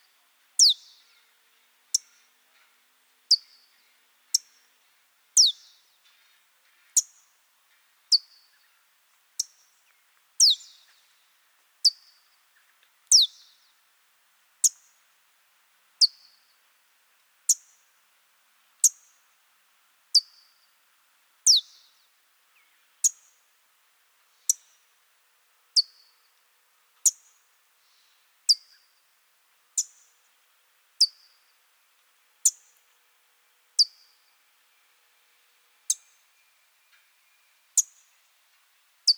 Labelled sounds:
Striped Sparrow (Oriturus superciliosus)
- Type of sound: call